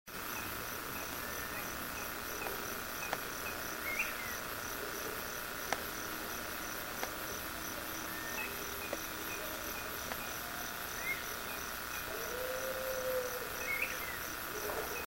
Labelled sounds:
Swainson's Flycatcher (Myiarchus swainsoni)
- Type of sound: dawn song
- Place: Caieiras, SP, Brazil
- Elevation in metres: 760